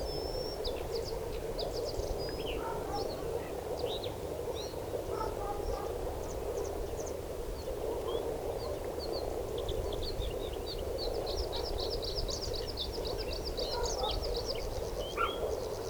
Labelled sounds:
Bluethroat (Luscinia svecica)
- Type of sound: song